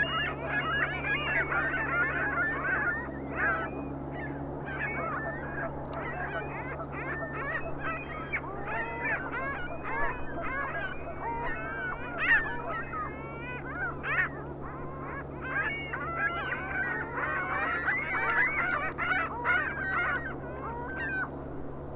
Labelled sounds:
Ring-billed Gull (Larus delawarensis)
- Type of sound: call